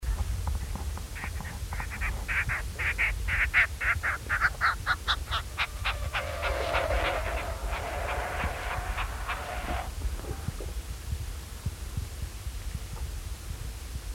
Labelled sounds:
Imperial Snipe (Gallinago imperialis)
- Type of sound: song
- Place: Zamora-Chinchipe: Reserva Tapichalaca páramo, Ecuador
- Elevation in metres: 3030
- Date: 2004-01-31 18:57
- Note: Treeline